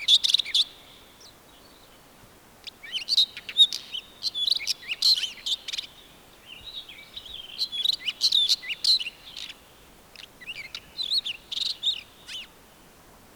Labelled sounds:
Black Wheatear (Oenanthe leucura)
- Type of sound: song